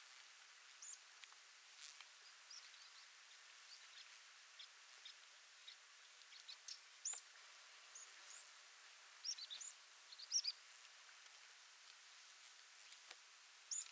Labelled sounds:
European Rock Pipit (Anthus petrosus)